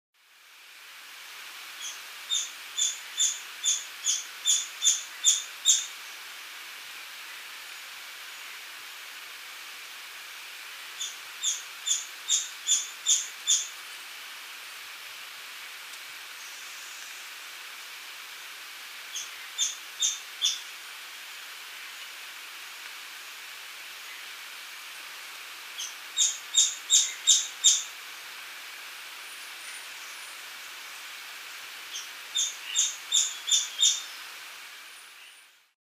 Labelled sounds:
Streak-capped Treehunter (Thripadectes virgaticeps)
- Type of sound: song
- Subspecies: virgaticeps
- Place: Pichincha: 1-4 km SSW of Tandayapa, Ecuador
- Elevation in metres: 2000